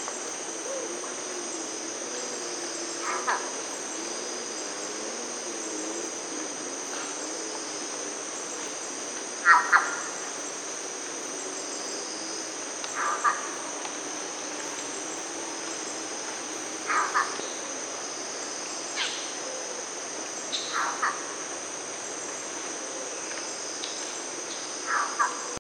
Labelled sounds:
Yellow-faced Myna (Mino dumontii)
- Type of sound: call